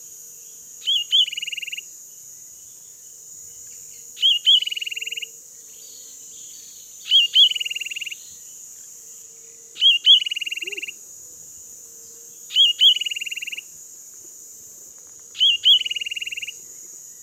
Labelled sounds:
Ashy-headed Greenlet (Hylophilus pectoralis)
- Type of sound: song